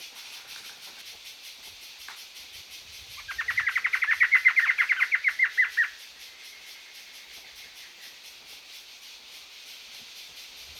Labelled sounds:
Large-billed Antwren (Herpsilochmus longirostris)
- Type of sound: duet, song
- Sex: female, male
- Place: Magdalena (near Orobayaya), Iténez, Departamento del Beni, Bolivia
- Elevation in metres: 150
- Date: 2022-01-24 11:35
- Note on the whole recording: In a small forest island in modified serrado environment, there were two pairs